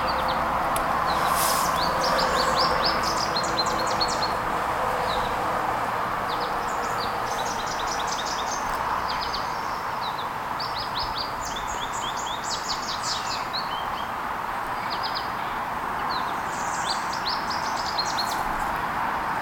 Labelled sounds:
American Goldfinch (Spinus tristis)